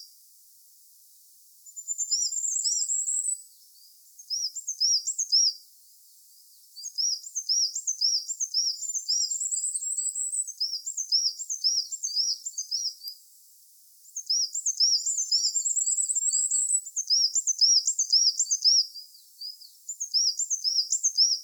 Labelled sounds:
Common Firecrest (Regulus ignicapilla)
- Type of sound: song